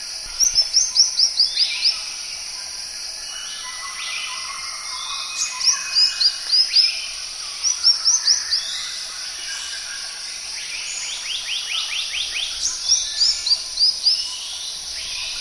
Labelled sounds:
Red-throated Sunbird (Anthreptes rhodolaemus)
- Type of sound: call, song
- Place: Taman Negara, Sungai Relau, Merapoh, Pahang, Malaysia
- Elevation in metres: 180
- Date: 2014-06-27 10:00